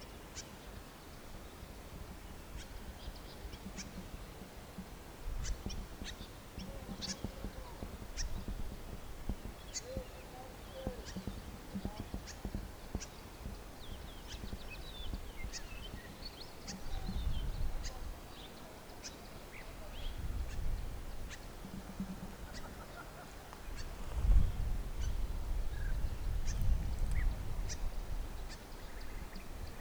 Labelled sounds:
Gurney's Sugarbird (Promerops gurneyi)
- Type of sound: call